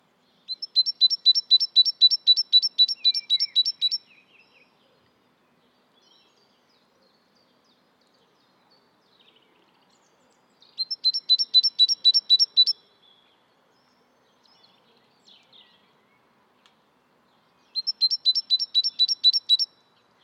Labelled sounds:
Great Tit (Parus major)
- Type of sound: song
- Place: Arrondissement de Verviers (near Theux), Liège, Wallonia, Belgium
- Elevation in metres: 500
- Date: 2023-04-13 17:45